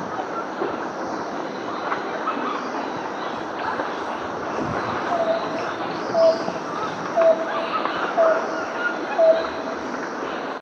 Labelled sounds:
Amazonian Antpitta (Hylopezus berlepschi)
- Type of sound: song